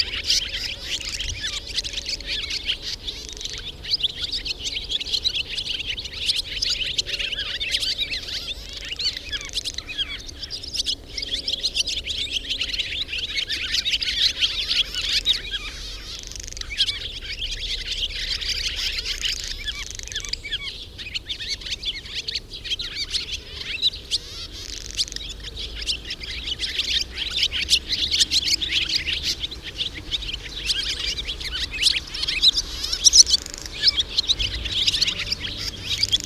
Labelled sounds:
Barn Swallow (Hirundo rustica)